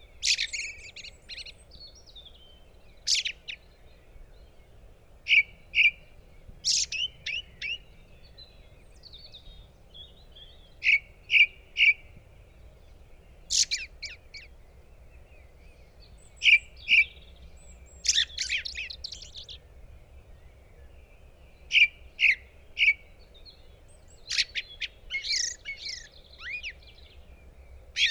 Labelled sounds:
Ring Ouzel (Turdus torquatus)
- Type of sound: song